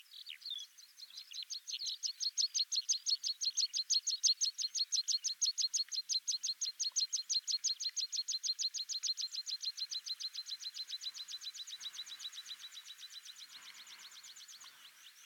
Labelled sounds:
Water Pipit (Anthus spinoletta)
- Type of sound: song
- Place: Śnieżnik (mountain peak), Kłodzko County, Lower Silesian Voivodeship, Poland
- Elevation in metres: 1400
- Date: 2023-06-05 07:00